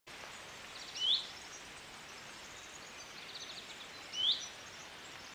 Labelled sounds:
Common Chaffinch (Fringilla coelebs)
- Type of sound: alarm call
- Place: observatorio del acebrón, el rocío, huelva, andalucía, Spain
- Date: 2015-06-15